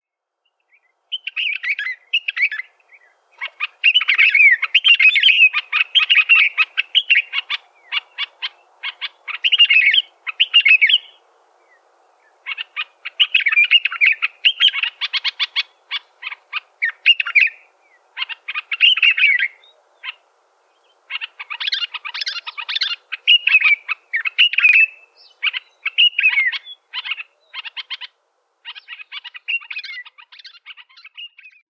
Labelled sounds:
African Red-eyed Bulbul (Pycnonotus nigricans)
- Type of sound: call
- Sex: female, male
- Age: adult
- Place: City of Matlosana (near Klerksdorp), Southern DC, North West, South Africa
- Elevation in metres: 1400
- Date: 2021-07-18 08:30
- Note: Calling from well developed thornveld